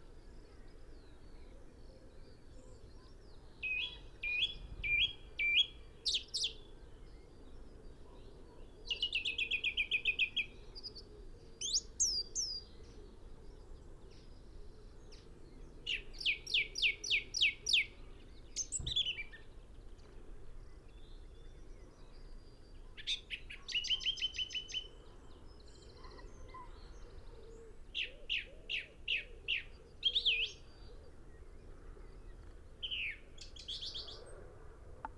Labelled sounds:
Song Thrush (Turdus philomelos)
- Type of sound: song